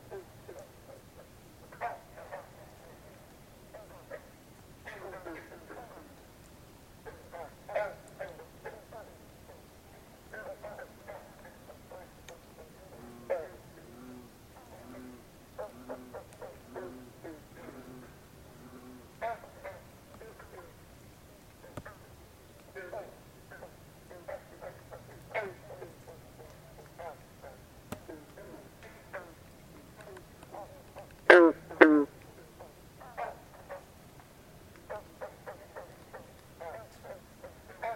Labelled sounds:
Bronze Frog (Aquarana clamitans)
- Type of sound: advertisement call